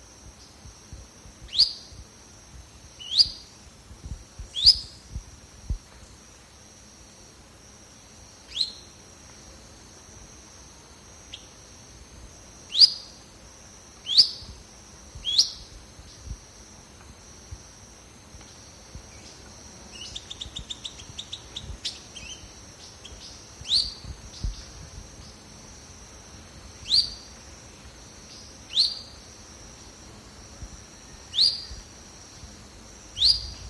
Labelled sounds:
Yellow-olive Flatbill (Tolmomyias sulphurescens)
- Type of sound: song